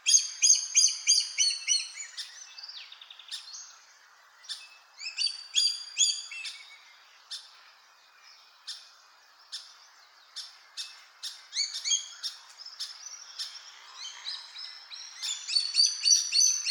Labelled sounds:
Common Black Hawk (Buteogallus anthracinus)
- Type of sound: song